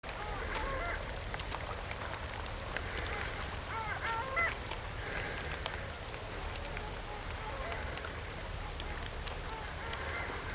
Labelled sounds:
Long-tailed Duck (Clangula hyemalis)
- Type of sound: flight call
- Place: Khasansky District, Primorsky Krai, Russian Federation
- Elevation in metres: 60
- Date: 2016-04-11 08:00